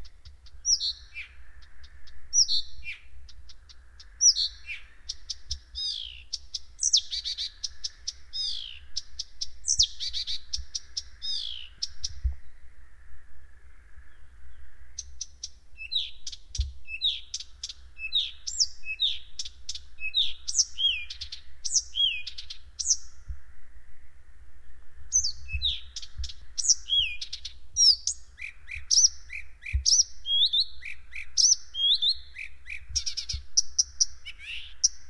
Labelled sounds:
Blyth's Reed Warbler (Acrocephalus dumetorum)